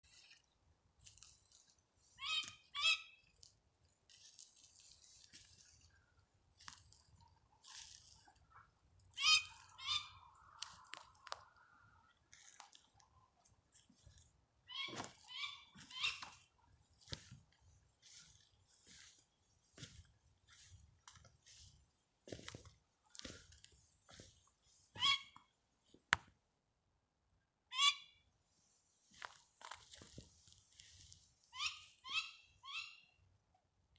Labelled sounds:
Tawny Owl (Strix aluco)
- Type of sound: alarm call
- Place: Trondheim, Trondheim, Trøndelag, Norway
- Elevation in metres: 200
- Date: 2019-10-14 20:30
- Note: After sundown near the top of a forrested hill